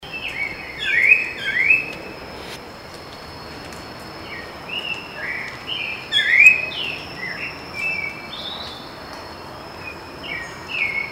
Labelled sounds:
Clay-colored Thrush (Turdus grayi)
- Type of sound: call, song
- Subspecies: casius
- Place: Hotel Bougainvillea, San Jose, Costa Rica
- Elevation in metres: 1500
- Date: 2012-06-28